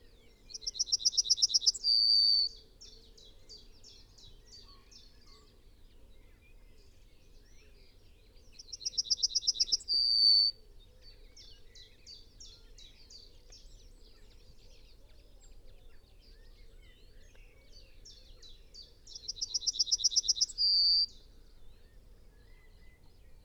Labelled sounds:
Yellowhammer (Emberiza citrinella)
- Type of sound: song